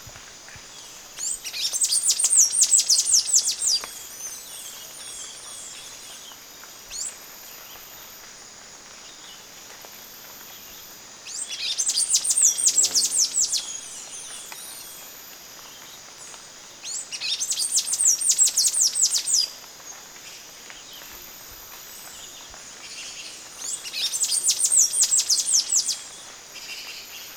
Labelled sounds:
Palm Tanager (Thraupis palmarum)
- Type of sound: song